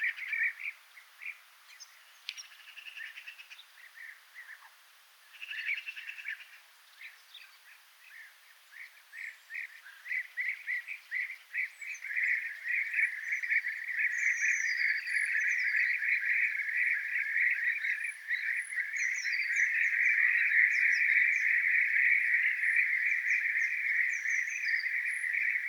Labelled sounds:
European Bee-eater (Merops apiaster)
- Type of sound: flight call